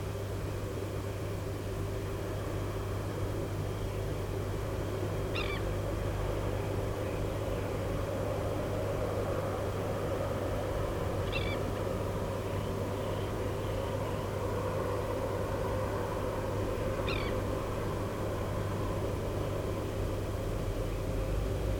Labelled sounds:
Sandwich Tern (Thalasseus sandvicensis)
- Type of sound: nocturnal flight call
- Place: Devesa de L'Albufera, Valencia, Spain
- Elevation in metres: 0
- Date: 2023-07-03 03:30